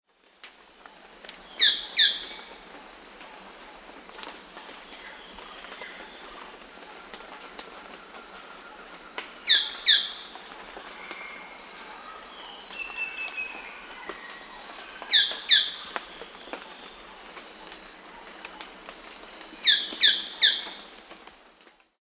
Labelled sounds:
Western Woodhaunter (Automolus virgatus)
- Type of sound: song
- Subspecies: assimilis
- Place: Esmeraldas: Awacachi Biological Corridor, Río Tululví area, Ecuador
- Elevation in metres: 320